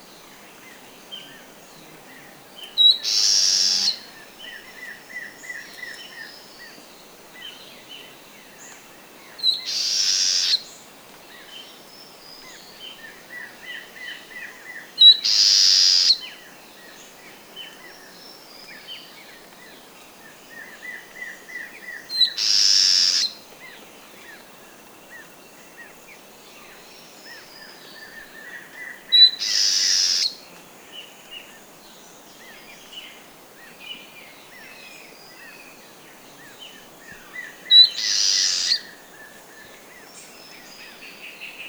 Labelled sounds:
Ochre-rumped Antbird (Drymophila ochropyga)
- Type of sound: canto